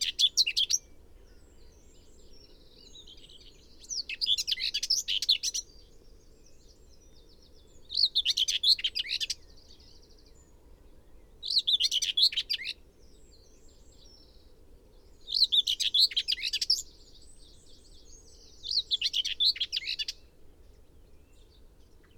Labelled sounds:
Common Whitethroat (Curruca communis)
- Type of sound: song